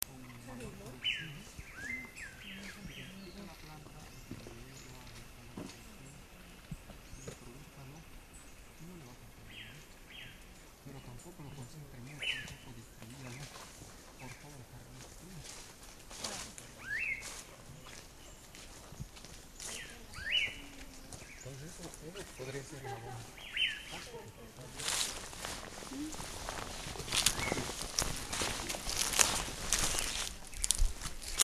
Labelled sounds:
Yungas Manakin (Chiroxiphia boliviana)
- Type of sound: call
- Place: Urpuma, Sandillani, PNN Cotapata, La Paz, Bolivia
- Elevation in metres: 1950